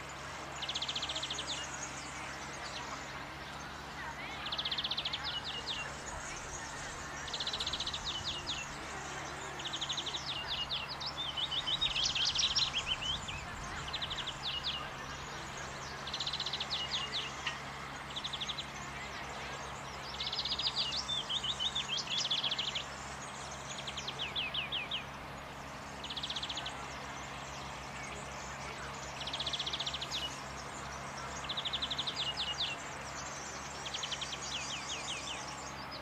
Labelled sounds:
Willow Warbler (Phylloscopus trochilus)
- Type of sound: subsong